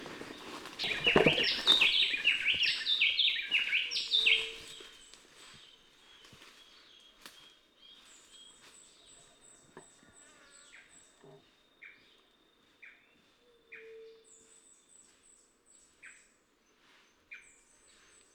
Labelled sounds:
Buff-breasted Wren (Cantorchilus leucotis)
- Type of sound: call
- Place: Rincon Mosquito, Mingueo, Dibulla, La Guajira, Colombia
- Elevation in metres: 50
- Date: 2015-12-09 08:30
- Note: Fragmento de Bosque seco. Dueto